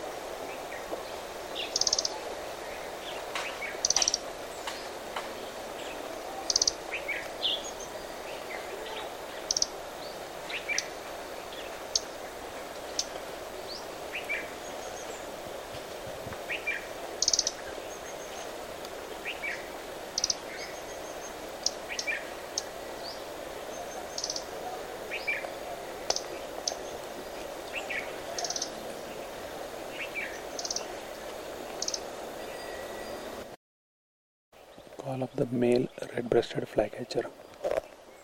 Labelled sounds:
Red-breasted Flycatcher (Ficedula parva)
- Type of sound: call